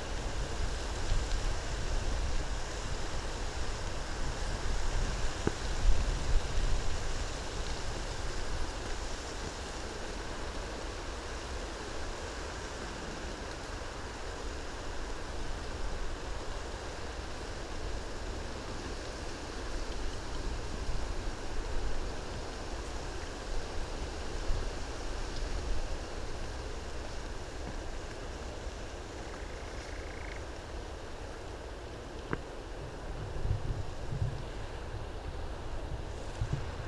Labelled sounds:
European Nightjar (Caprimulgus europaeus)